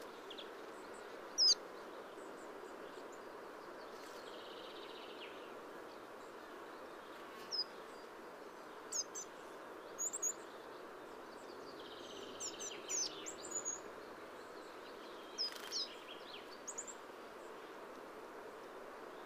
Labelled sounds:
Coal Tit (Periparus ater)
- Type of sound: call